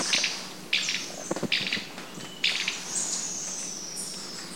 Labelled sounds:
Rufous-crowned Tody-Flycatcher (Poecilotriccus ruficeps)
- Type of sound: call
- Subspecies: ruficeps
- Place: Cabañas San Isidro, Cosanga, Napo, Ecuador
- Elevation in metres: 2100
- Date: 2017-11-12 11:00